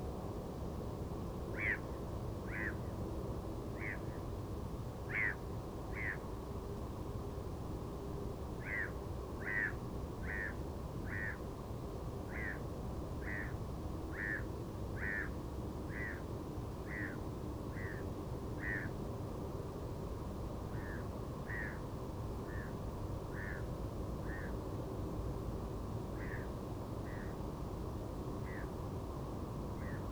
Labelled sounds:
Black-headed Gull (Chroicocephalus ridibundus)
- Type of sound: flight call, nocturnal flight call
- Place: Arrondissement de Caen (near Feuguerolles-Bully), Calvados, Normandie, France
- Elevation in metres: 60
- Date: 2022-11-19 04:42